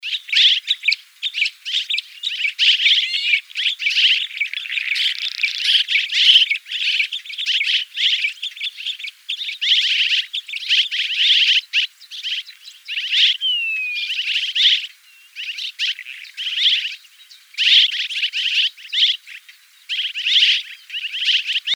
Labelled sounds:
Greater Striped Swallow (Cecropis cucullata)
- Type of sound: flight call
- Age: adult
- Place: Dihlabeng Local Municipality (near Paul Roux), Thabo Mofutsanyana District Municipality, Free State, South Africa
- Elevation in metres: 1600
- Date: 2004-02-26 09:30